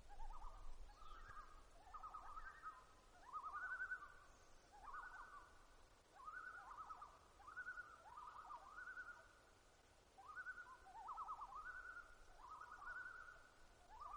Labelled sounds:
Common Loon (Gavia immer)
- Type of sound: call